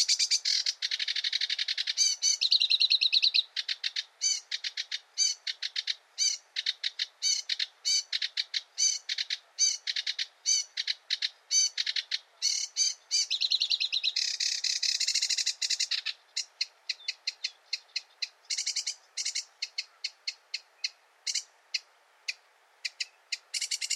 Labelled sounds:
Sedge Warbler (Acrocephalus schoenobaenus)
- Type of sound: song